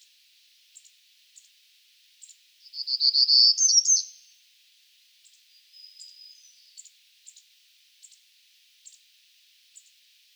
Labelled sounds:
Townsend's Warbler (Setophaga townsendi)
- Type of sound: song